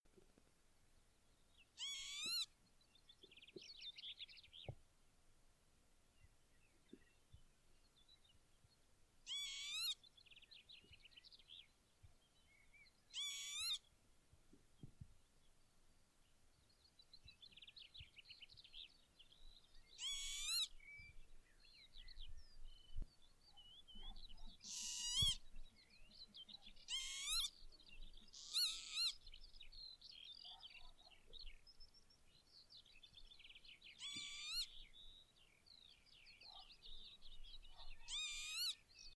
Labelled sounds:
Northern Lapwing (Vanellus vanellus)
- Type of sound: alarm call
- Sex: female, male
- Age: adult
- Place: Gmina Koniecpol, częstochowski, Silesian Voivodeship, Poland
- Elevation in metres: 220
- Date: 2020-05-01 09:30
- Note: Adult with pull